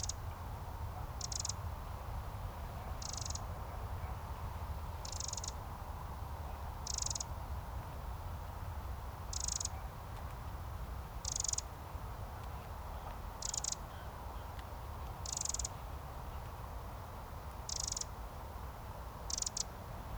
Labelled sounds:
Eurasian Wren (Troglodytes troglodytes)
- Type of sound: alarm call